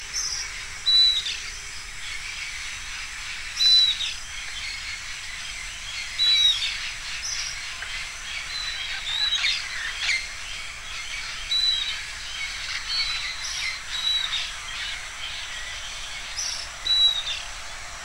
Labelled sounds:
Southern Beardless Tyrannulet (Camptostoma obsoletum)
- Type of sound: dawn song?
- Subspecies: pusillum
- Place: Balneario Subucual, Sucre, Venezuela
- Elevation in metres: 0
- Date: 2003-07-30 17:30
- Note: ID certainty 90%. (Archiv. tape 174 side A track 38 seq. A)